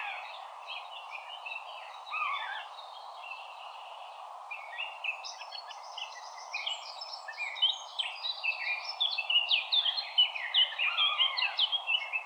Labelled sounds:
Eurasian Blackcap (Sylvia atricapilla)
- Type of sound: song